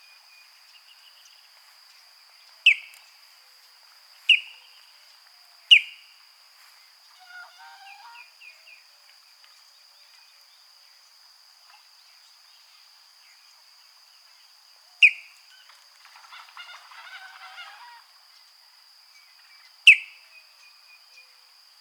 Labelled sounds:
Cuban Blackbird (Ptiloxena atroviolacea)
- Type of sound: call